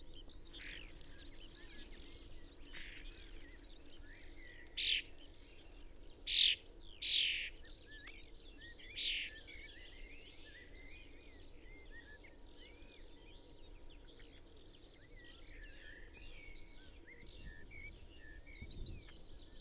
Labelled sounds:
Common Starling (Sturnus vulgaris)
- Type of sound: call
- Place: Ryedale District, (near Helperthorpe), North Yorkshire, England, United Kingdom
- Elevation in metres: 80
- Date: 2019-06-02 06:03
- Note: Starling call ... not filtered ... parabolic ... background noise